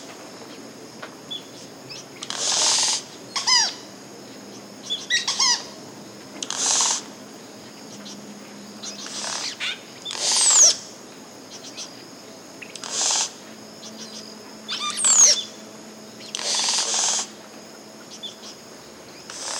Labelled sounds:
Yellow-rumped Cacique (Cacicus cela)